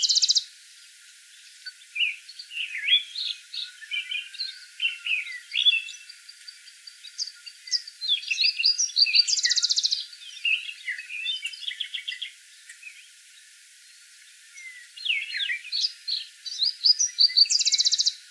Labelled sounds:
White-bellied Sunbird (Cinnyris talatala)
- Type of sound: song
- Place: City of Matlosana, Southern DC, North West, South Africa
- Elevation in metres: 1400
- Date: 2020-09-05 06:30